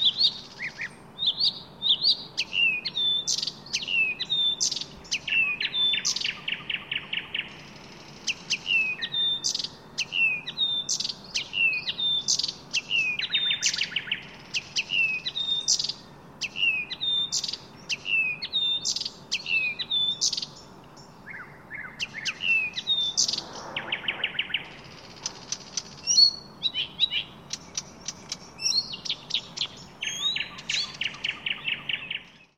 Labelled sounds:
Blyth's Reed Warbler (Acrocephalus dumetorum)
- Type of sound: song